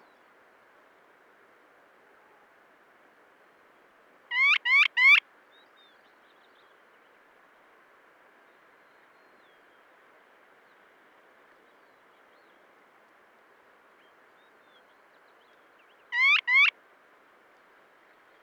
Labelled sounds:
Surfbird (Calidris virgata)
- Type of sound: call